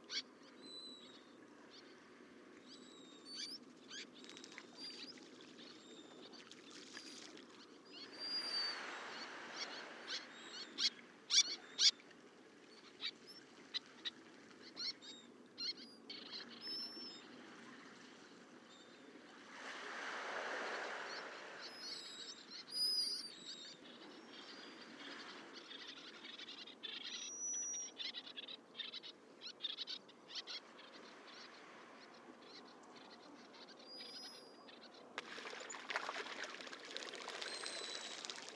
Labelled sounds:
Black Guillemot (Cepphus grylle)